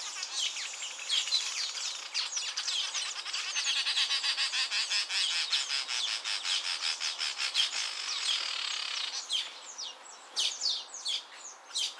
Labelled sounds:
Cape Weaver (Ploceus capensis)